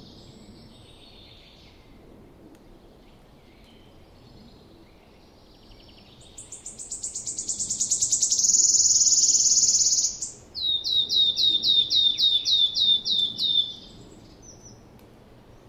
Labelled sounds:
Wood Warbler (Phylloscopus sibilatrix)
- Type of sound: song